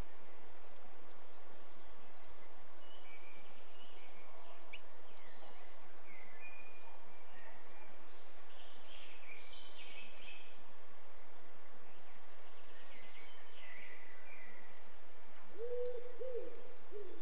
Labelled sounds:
Eurasian Blackcap (Sylvia atricapilla)
- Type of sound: song